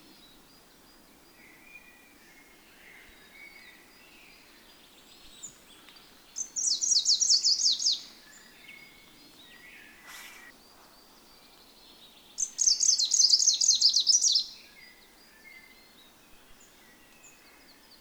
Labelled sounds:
Greenish Warbler (Phylloscopus trochiloides)
- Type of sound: song